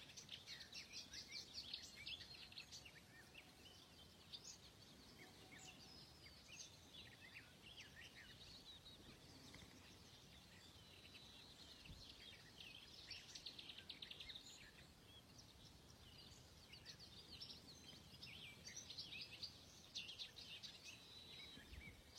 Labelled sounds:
Marsh Warbler (Acrocephalus palustris)
- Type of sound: song